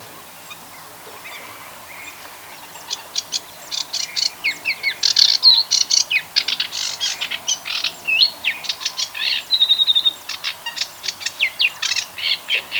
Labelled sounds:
Moustached Warbler (Acrocephalus melanopogon)
- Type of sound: song
- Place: Parc Natural El Fondo d'Elx-Crevillent, Spain
- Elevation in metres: 10
- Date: 2022-04-26 06:30
- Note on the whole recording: Zoom F6 Telinga stereo mk2 within heavy vegetation near water